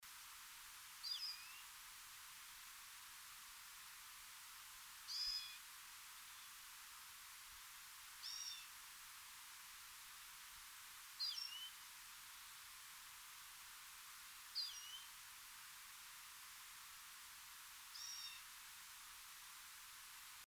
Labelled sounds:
Lesser Goldfinch (Spinus psaltria)
- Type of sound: song
- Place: South Fork, Portal, Arizona, United States
- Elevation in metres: 1600
- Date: 2016-08-17 07:00